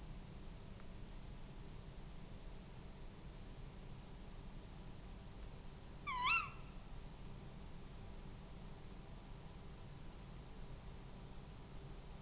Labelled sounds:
Tawny Owl (Strix aluco)